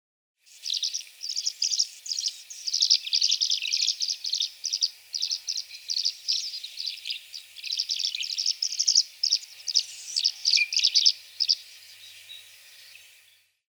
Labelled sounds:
Tree Swallow (Tachycineta bicolor)
- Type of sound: call
- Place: Dairymart Ponds, San Diego County, California, United States
- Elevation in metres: 10
- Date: 2012-03-04 08:51